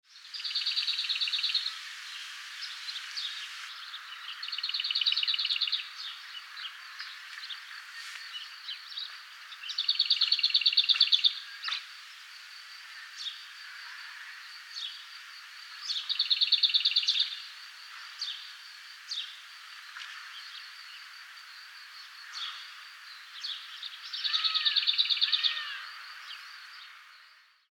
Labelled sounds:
Lesser Whitethroat (Curruca curruca)
- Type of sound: song
- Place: Til-Châtel, Côte-d'Or, Burgandy, France
- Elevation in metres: 260
- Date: 2013-06-09 14:30